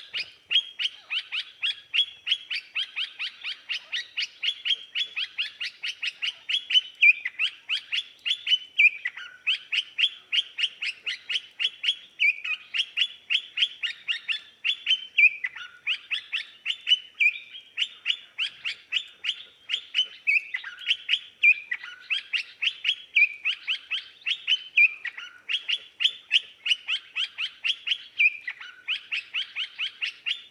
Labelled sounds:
Dark-capped Bulbul (Pycnonotus tricolor)
- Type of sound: call